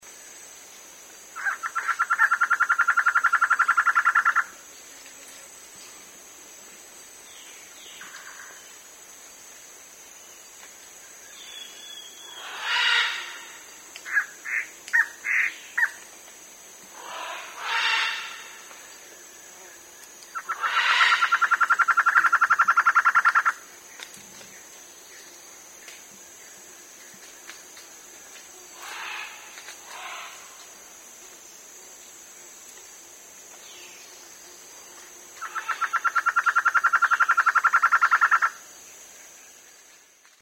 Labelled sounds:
Amazonian Antshrike (Thamnophilus amazonicus)
- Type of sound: song
- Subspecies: obscurus
- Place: Cristalino Jungle Lodge, MT, Brazil
- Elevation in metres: 250
- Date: 2003-04-06 08:43
- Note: Terra firme forest with bamboo. Male, after playback